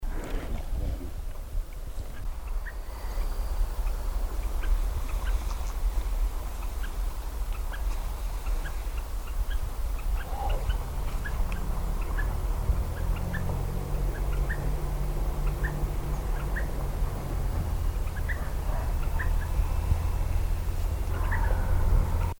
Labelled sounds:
Shear-tailed Grey Tyrant (Muscipipra vetula)
- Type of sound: song
- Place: Casa de Pedra (camino a Agulhas Negras), PN Itatiaia, Rio de Janeiro, Brazil
- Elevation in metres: 2000
- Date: 2004-02-20